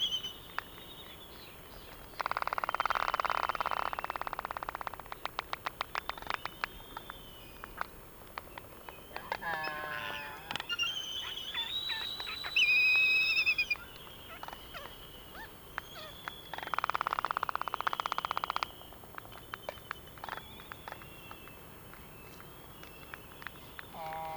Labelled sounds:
Laysan Albatross (Phoebastria immutabilis)